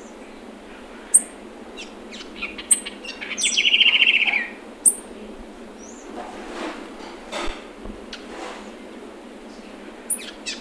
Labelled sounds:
House Wren (Troglodytes aedon)